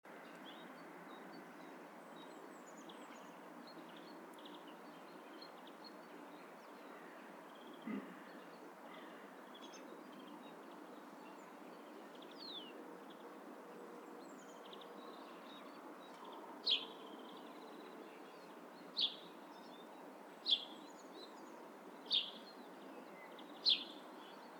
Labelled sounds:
House Sparrow (Passer domesticus)
- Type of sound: call
- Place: Bobingen / Schwettinger -in Bayern, Germany
- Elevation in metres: 516
- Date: 2022-02-13